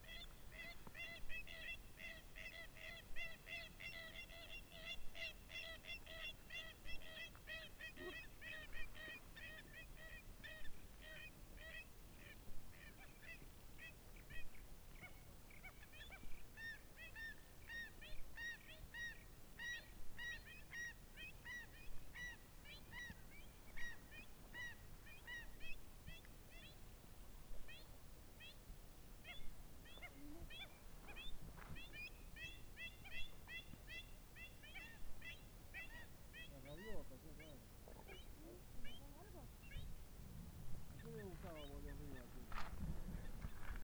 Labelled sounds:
Andean Avocet (Recurvirostra andina)
- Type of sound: alarm call